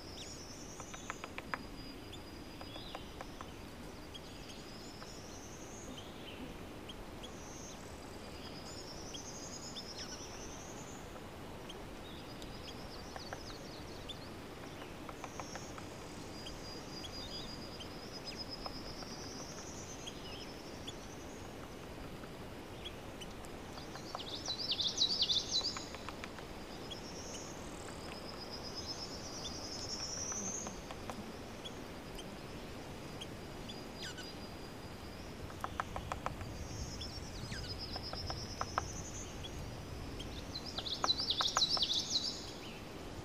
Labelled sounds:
Brown-headed Nuthatch (Sitta pusilla)